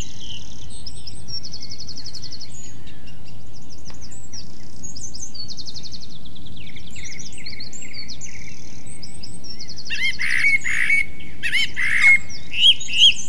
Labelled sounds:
Common Blackbird (Turdus merula)
- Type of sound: song